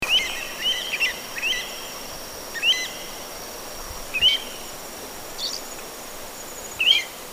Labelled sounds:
Pacific Golden Plover (Pluvialis fulva)
- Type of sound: call, flight call
- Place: Fera airstrip, Isabel Province, Solomon Islands
- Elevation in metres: 0
- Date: 2015-09-27 07:03